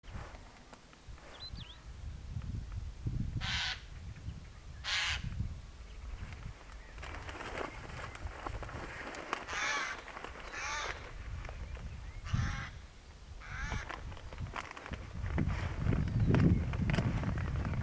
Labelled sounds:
Eurasian Jay (Garrulus glandarius)
- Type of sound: alarm call
- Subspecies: hyrcanus
- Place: Lerik, Ardabil Province, Azerbaijan
- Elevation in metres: 1100
- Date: 2019-04-04 08:00